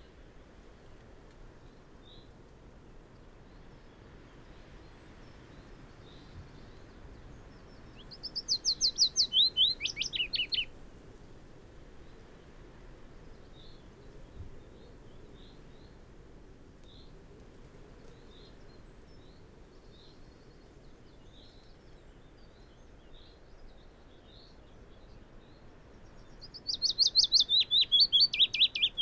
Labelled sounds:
Willow Warbler (Phylloscopus trochilus)
- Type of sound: song